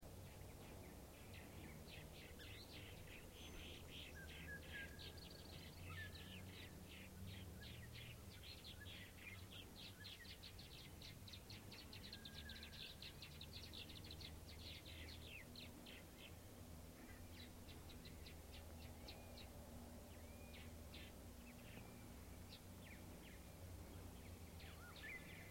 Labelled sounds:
Sinaloa Martin (Progne sinaloae)
- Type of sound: call
- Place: KM211, Durango Highway, Sinaloa, Mexico
- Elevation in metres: 1865
- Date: 2010-05-12